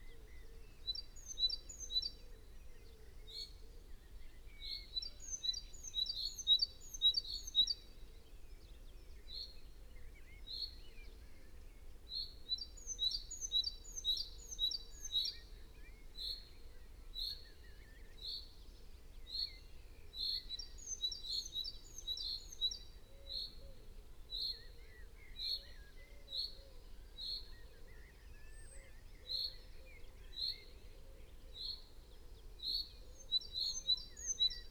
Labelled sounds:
Great Tit (Parus major)
- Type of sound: song